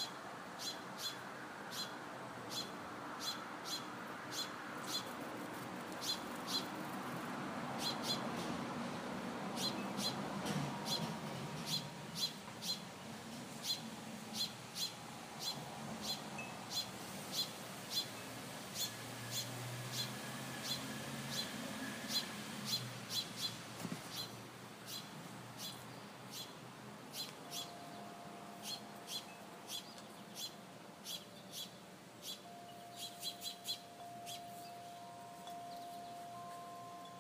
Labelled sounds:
House Finch (Haemorhous mexicanus)
- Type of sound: begging call